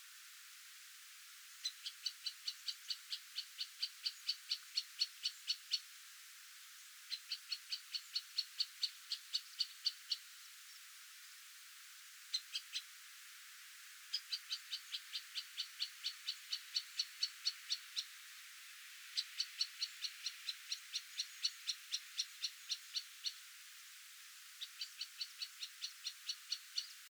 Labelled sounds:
Middle Spotted Woodpecker (Dendrocoptes medius)